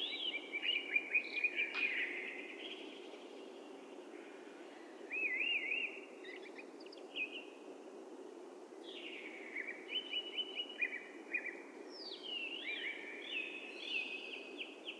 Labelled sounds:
Chinese Blackbird (Turdus mandarinus)
- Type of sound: dawn song